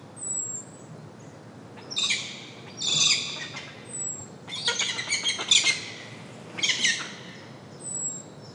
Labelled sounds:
Peregrine Falcon (Falco peregrinus)
- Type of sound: call
- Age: adult
- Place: Calvados, Normandy, France
- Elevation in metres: 20
- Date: 2024-03-14 11:45